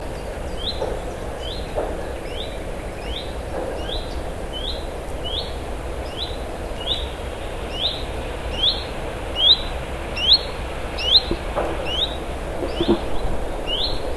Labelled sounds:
Common Redstart (Phoenicurus phoenicurus)
- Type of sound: call
- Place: Oostduinen, Meijendel, Den Haag, Netherlands
- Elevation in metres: 0
- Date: 2011-04-25 15:00
- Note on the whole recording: 8m up in a tree. seen well. same indiv. as previous XCnr